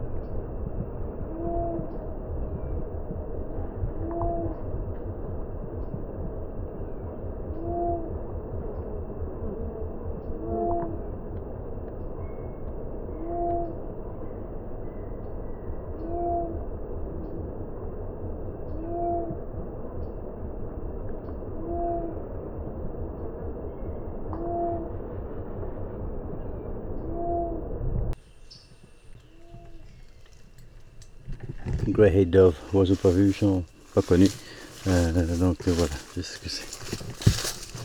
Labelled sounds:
Grey-headed Dove (Leptotila plumbeiceps)
- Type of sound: song